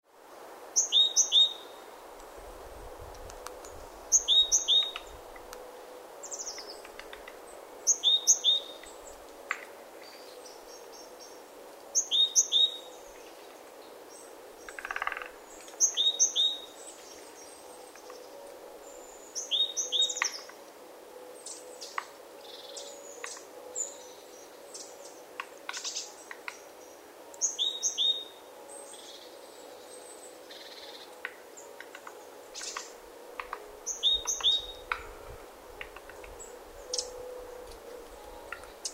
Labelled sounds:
Great Tit (Parus major)
- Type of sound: call
- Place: Netherlands Zorgvliet, Den Haag, ZH, Netherlands
- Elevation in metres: 4
- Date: 2012-02-05 10:05